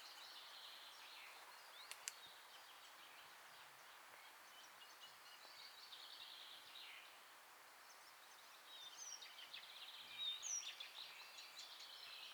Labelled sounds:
Blyth's Reed Warbler (Acrocephalus dumetorum)
- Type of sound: song